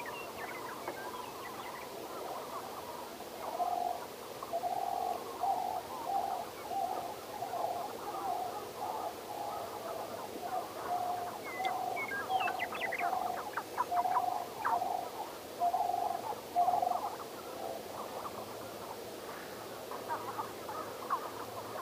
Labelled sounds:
Sharp-tailed Grouse (Tympanuchus phasianellus)
- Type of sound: call
- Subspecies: columbianus
- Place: Hayden, Routt County, Colorado, United States
- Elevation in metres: 2100
- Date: 2012-04-01 10:15
- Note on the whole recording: ranch grasslands, at an area that Greater Sage Grouse are suppossed to display in the spring, no luck with the Sage Grouse, but I recorded these calls as an all-terrain vehicle was driven across the grassland nearby some calls that sound similar to Sandhill Crane in backgound, not sure, they were in the area